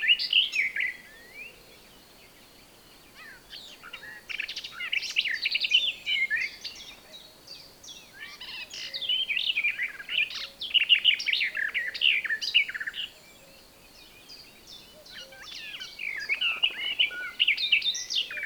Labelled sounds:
Garden Warbler (Sylvia borin)
- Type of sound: song